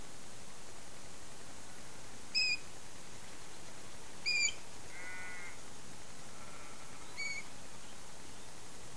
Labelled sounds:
European Golden Plover (Pluvialis apricaria)
- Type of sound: flight call, sheep
- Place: Tacumshin Lake (East End), County Wexford, Ireland
- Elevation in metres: 0
- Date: 2022-04-03 22:00